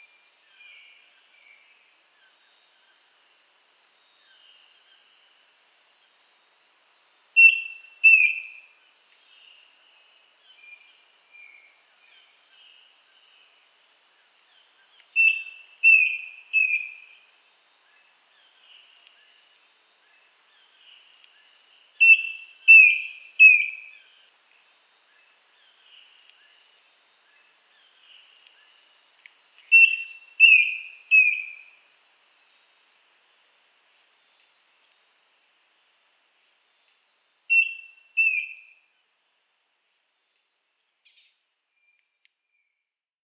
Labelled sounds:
Chestnut-backed Antbird (Poliocrania exsul)
- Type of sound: song